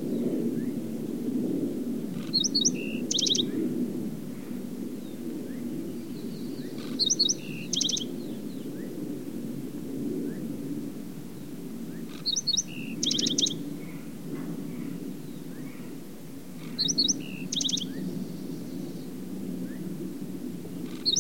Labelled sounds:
Black-throated Sparrow (Amphispiza bilineata)
- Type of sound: song